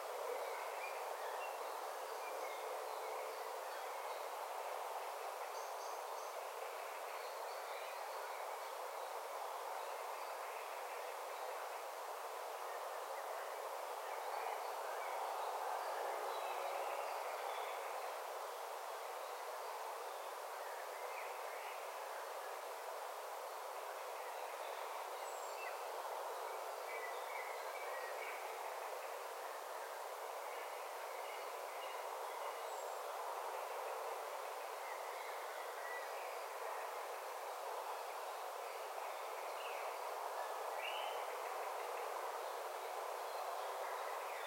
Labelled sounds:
European Robin (Erithacus rubecula)
- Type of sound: song